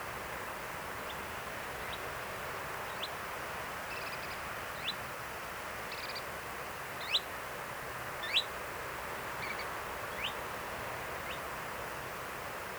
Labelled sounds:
Kentish Plover (Charadrius alexandrinus)
- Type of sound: alarm call, call, nocturnal flight call
- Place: Arrondissement d'Arles (near Arles), Bouches-du-Rhone, Provence-Alpes-Côte d'Azur, France
- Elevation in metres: 0
- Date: 2022-04-06 05:00